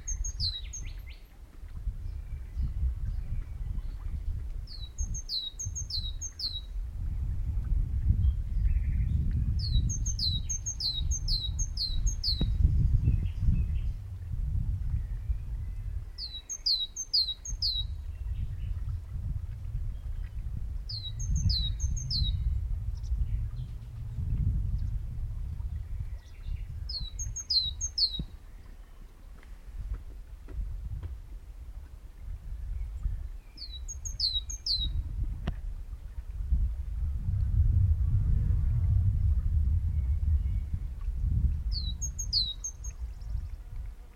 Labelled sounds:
Great Tit (Parus major)
- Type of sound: call